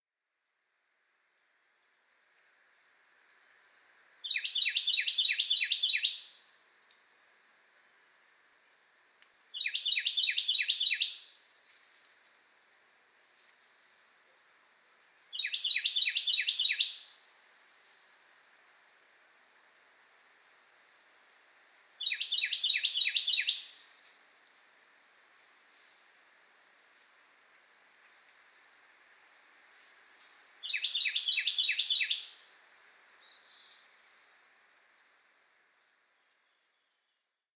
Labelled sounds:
Carolina Wren (Thryothorus ludovicianus)
- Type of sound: song
- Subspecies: ludovicianus
- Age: adult
- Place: Skidaway Island, Chatham County, GA USA, United States
- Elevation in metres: 4
- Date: 2021-11-01 10:30
- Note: This is a particularly clear and robust song of this species. It was recorded with a parabolic microphone